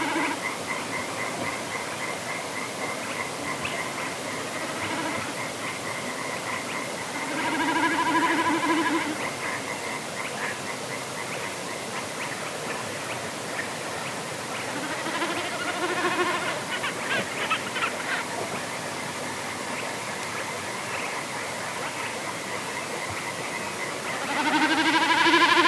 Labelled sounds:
Common Snipe (Gallinago gallinago)
- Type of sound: drumming